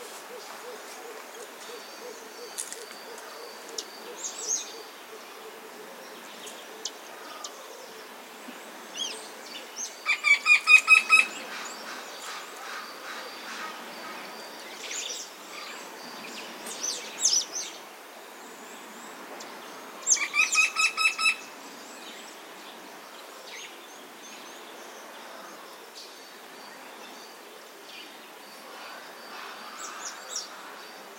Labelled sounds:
Red-throated Wryneck (Jynx ruficollis)
- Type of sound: song